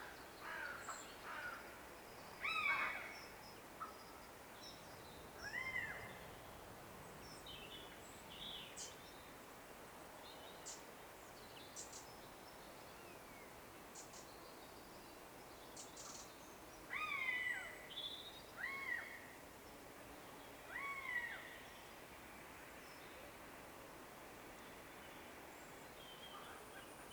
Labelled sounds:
Common Buzzard (Buteo buteo)
- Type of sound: call